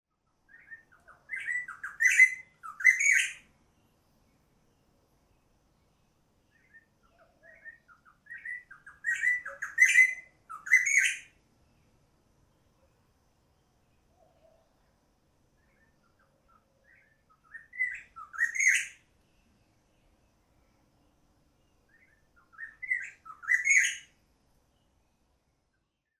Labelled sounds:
White-browed Robin-Chat (Cossypha heuglini)
- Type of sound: song
- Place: Entebbe, West Mengo District, Uganda
- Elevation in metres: 1200
- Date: 2019-01-19 05:30